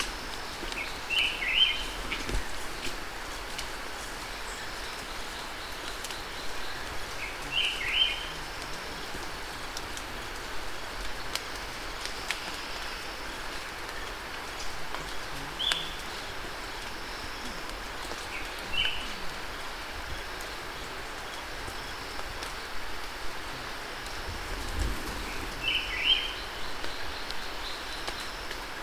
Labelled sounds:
Red-tailed Greenbul (Criniger calurus)
- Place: Kinkiizi (near Buhoma), Wilaya ya Kanungu, Mkoa wa Magharibi, Uganda
- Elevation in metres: 1600
- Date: 2005-11-02 10:00
- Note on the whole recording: No modification, but the guide whistled to attract the bird. In rainforest. No exact coordinates